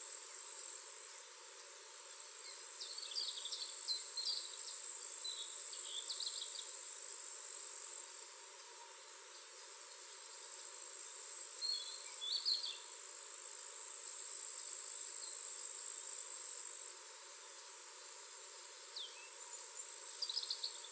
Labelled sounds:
European Robin (Erithacus rubecula)
- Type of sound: song